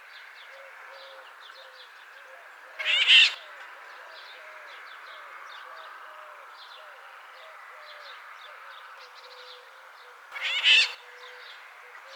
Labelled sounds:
Eurasian Golden Oriole (Oriolus oriolus)